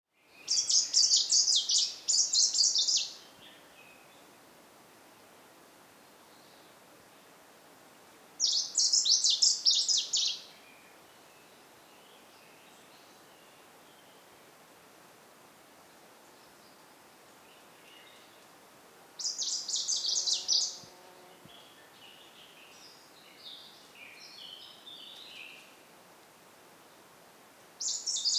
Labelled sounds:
Green Warbler (Phylloscopus nitidus)
- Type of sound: song
- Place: Tovidarreh, Mazandaran Province, Iran
- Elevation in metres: 1400
- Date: 2022-04-20 10:30